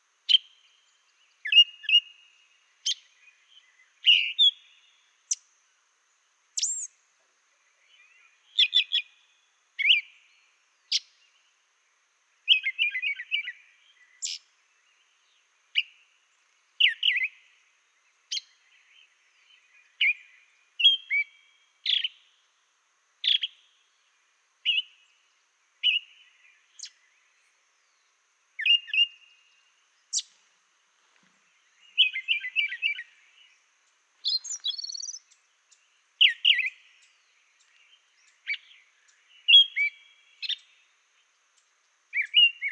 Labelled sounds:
Black Thrush (Turdus infuscatus)
- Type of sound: song